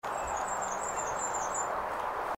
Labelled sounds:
Goldcrest (Regulus regulus)
- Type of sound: song
- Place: Champany Inn, Linlithgow, Falkirk, Scotland, United Kingdom
- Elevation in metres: 70
- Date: 2013-05-11 06:30
- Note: From some pines lining the road